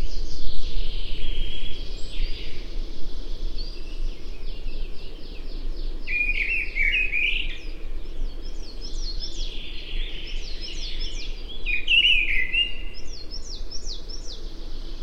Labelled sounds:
Mistle Thrush (Turdus viscivorus)
- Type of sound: song